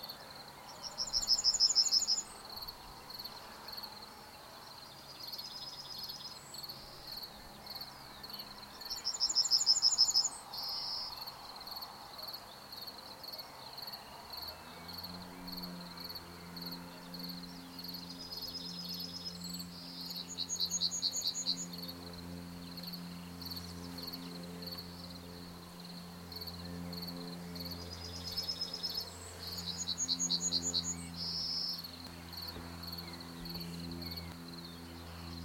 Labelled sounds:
Yellowhammer (Emberiza citrinella)
- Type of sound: song